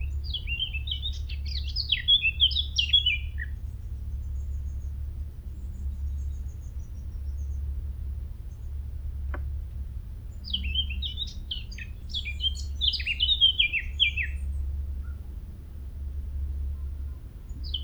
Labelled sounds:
Eurasian Blackcap (Sylvia atricapilla)
- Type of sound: song
- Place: Brenzone (near Brenzone sul Garda), Provincia di Verona, Veneto, Italy
- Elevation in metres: 360
- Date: 2018-06-10 11:10